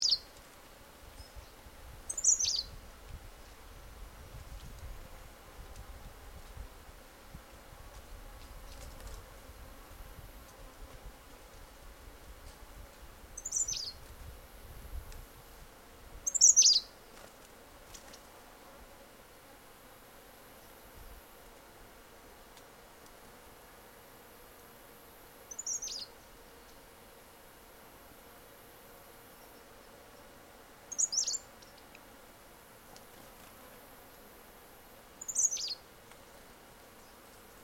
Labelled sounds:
Negros Leaf Warbler (Phylloscopus nigrorum)
- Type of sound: song
- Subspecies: nigrorum
- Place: Negros; Mt. Canlaon, Philippines
- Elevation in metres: 1750
- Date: 2010-05-03
- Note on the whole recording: Previously published on AVoCet as AV10727. Certainty: 100%. ID determined by: not specifically indicated; recordist normally sees birds recorded and indicates if any question. GPS: estimate from Google Earth